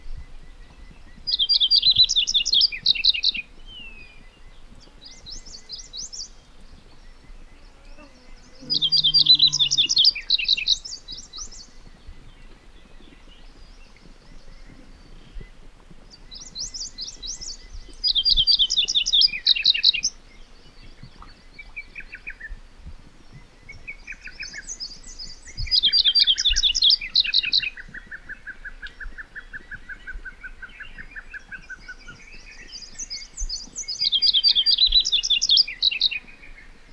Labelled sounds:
Yellow-throated Bunting (Emberiza elegans)
- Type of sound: song
- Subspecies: elegantula
- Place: Hunan province Hu Ping Shan, China
- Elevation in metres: 1900
- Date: 2010-05-21 10:00